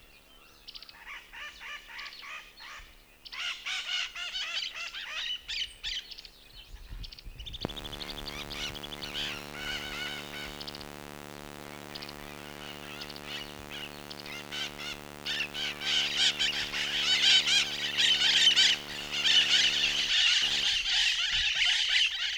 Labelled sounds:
Scarlet-fronted Parakeet (Psittacara wagleri)
- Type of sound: song